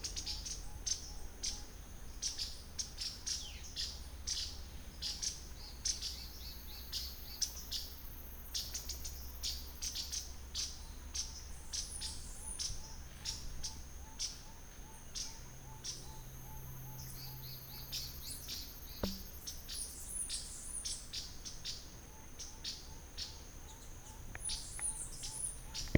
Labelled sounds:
Dusky-faced Tanager (Mitrospingus cassinii)
- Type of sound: call